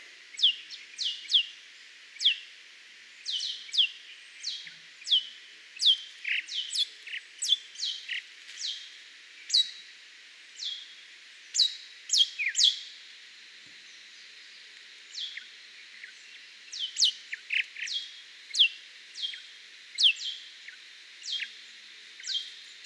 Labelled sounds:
White-faced Starling (Sturnornis albofrontatus)
- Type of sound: call